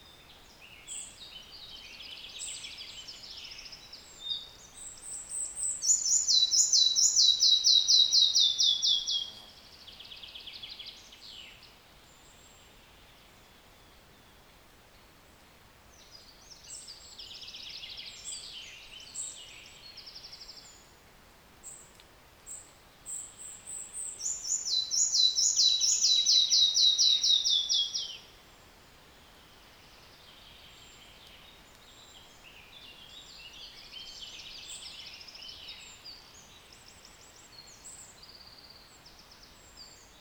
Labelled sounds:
Red-breasted Flycatcher (Ficedula parva)
- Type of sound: song